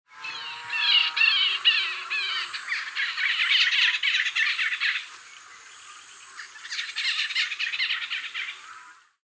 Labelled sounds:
Hartlaub's Babbler (Turdoides hartlaubii)